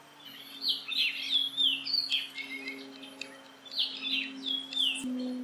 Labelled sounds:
Variable Oriole (Icterus pyrrhopterus)
- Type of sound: call
- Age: adult
- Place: Itauçu, Fazenda Serrinha-Goiás, Brazil
- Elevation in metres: 850
- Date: 2022-07-07 7:55